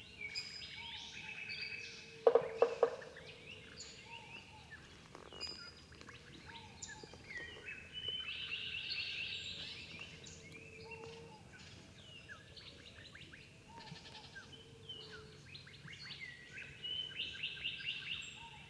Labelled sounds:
Pale-billed Woodpecker (Campephilus guatemalensis)
- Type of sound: drumming